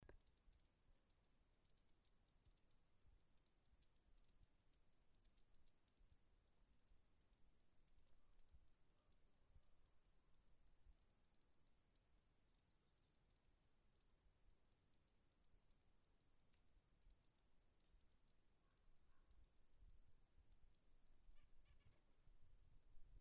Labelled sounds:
American Bushtit (Psaltriparus minimus)
- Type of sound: alarm call
- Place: Sawmill Canyon (Huachuca Mountains), Cochise County, Arizona, United States
- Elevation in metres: 1900
- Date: 2017-03-10 16:00